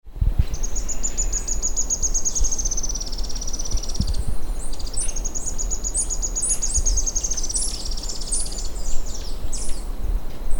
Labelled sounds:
Ash-browed Spinetail (Cranioleuca curtata)
- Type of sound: song
- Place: Capiri, Marcapata, Cusco, Peru
- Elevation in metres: 1900
- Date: 2008-06-08 08:30